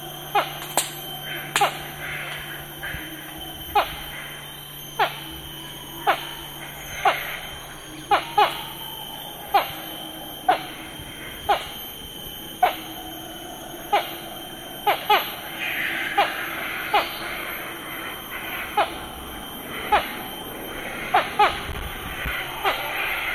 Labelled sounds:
Wrinkled Hornbill (Rhabdotorrhinus corrugatus)
- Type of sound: call